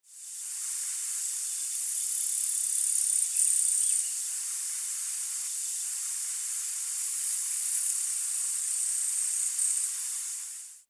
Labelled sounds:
Gilded Sapphire (Hylocharis chrysura)
- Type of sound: song
- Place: Argentina Acambuco, Tartagal, Salta, Argentina
- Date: 2005-03-23